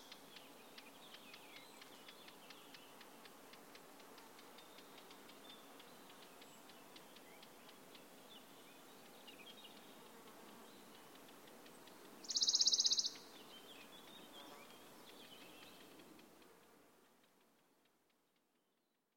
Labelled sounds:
Western Bonelli's Warbler (Phylloscopus bonelli)
- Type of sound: song